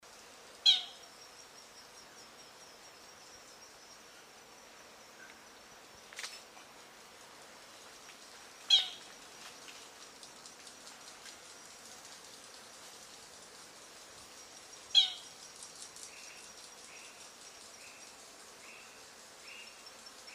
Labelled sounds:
Kinglet Manakin (Machaeropterus regulus)
- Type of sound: call
- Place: Reserva Ecológica de Guapiaçu, RJ, Brazil
- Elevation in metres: 60
- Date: 2008-08-27 08:00